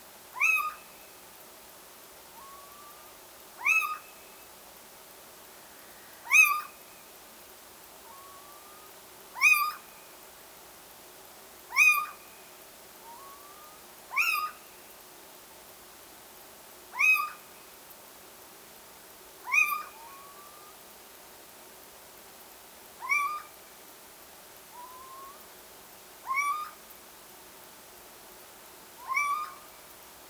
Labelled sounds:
Little Owl (Athene noctua)